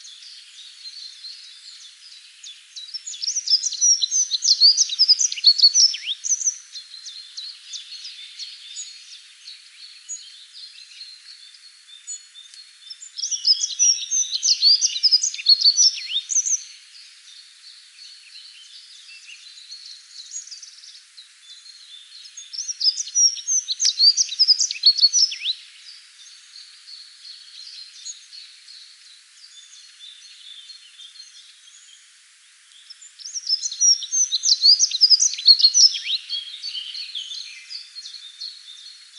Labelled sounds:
Dunnock (Prunella modularis)
- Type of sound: song